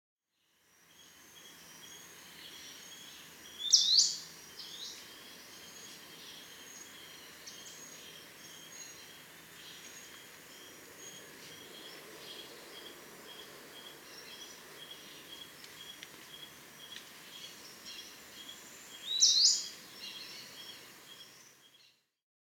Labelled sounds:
Forest Elaenia (Myiopagis gaimardii)
- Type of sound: call
- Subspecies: macilvainii
- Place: Metropolitan Park, Panama city, Panama
- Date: 2015-02-24 7:00